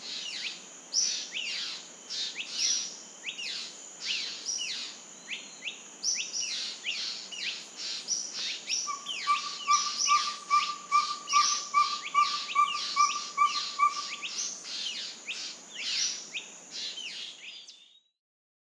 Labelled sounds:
Ferruginous Pygmy Owl (Glaucidium brasilianum)
- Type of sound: song